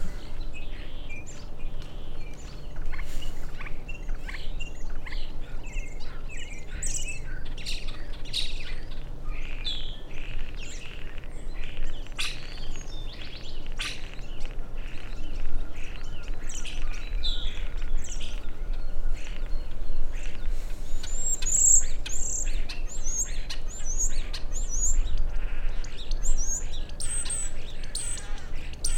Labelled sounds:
Common Starling (Sturnus vulgaris)
- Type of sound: song